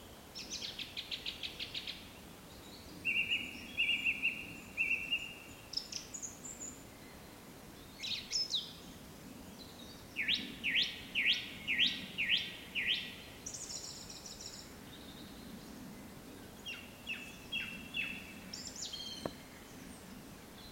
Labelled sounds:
Song Thrush (Turdus philomelos)
- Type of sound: song